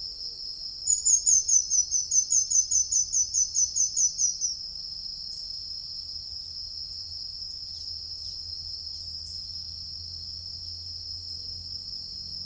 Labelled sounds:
Pin-tailed Manakin (Ilicura militaris)
- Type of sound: song